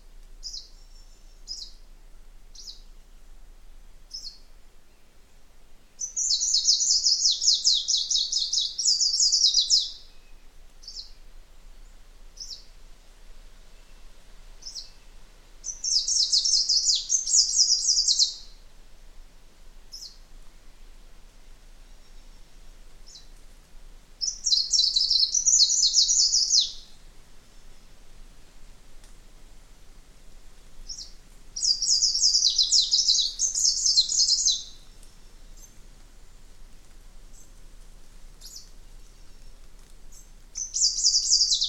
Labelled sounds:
Greenish Warbler (Phylloscopus trochiloides)
- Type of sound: song